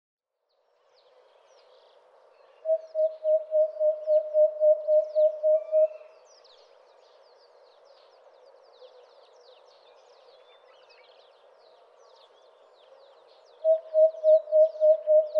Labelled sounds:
Acacia Pied Barbet (Tricholaema leucomelas)
- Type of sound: song
- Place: Namibgrens guest farm, Namibia
- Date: 2016-11-06 10:00